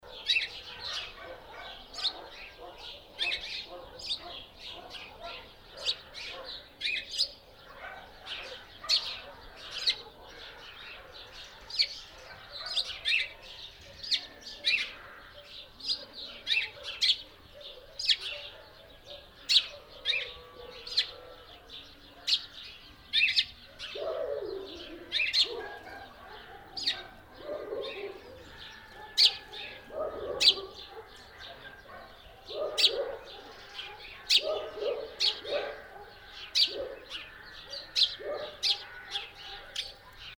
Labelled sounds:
House Sparrow (Passer domesticus)
- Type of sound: call
- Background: Rook (Corvus frugilegus)
- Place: Komsomolskoe/Kazakhstan, Kazakhstan
- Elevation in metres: 226
- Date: 2011-05-01 07:31
- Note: 30 individuals